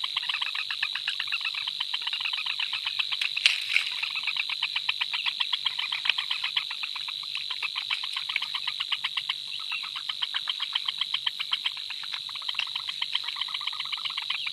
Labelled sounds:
Eurasian Bittern (Botaurus stellaris)
- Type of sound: begging call